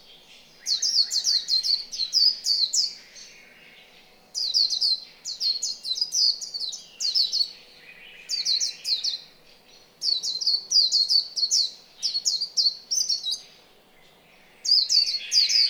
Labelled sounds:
Swinhoe's White-eye (Zosterops simplex)
- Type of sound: dawn song